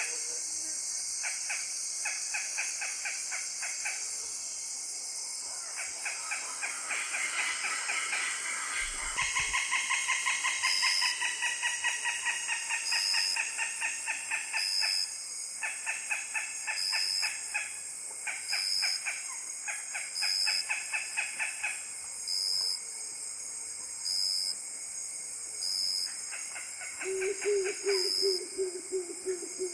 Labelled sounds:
Invisible Rail (Habroptila wallacii)
- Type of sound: alarm call